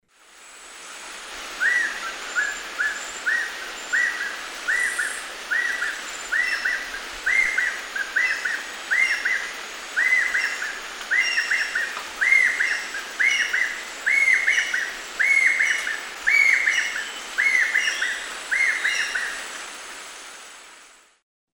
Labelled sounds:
Ornate Hawk-Eagle (Spizaetus ornatus)
- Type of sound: song
- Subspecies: vicarius
- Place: Esmeraldas: Charco Vicente, Río San Miguel, Cotacachi-Cayapas Ecological Reserve, Ecuador
- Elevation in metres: 300
- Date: 2001-03-22
- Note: Moore et al. 2013: Bird Sounds of Ecuador DVD One complete song phrase from perch